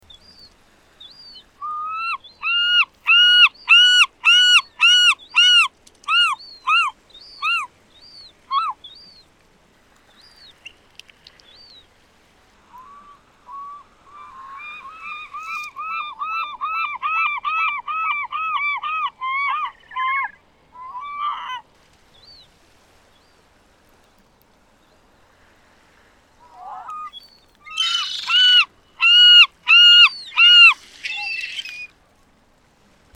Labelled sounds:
Glaucous-winged Gull (Larus glaucescens)
- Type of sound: call
- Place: Elwha River Mouth, Clallam Co., Washington, United States
- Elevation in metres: 0
- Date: 2012-09-11 10:10
- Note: natural vocalizations; long calls from a pair of phenotypically pure adults. The high pitched calls in the background are begging calls from a juvenile bird, which was aggressively approaching a non-vocalizing adult and begging from it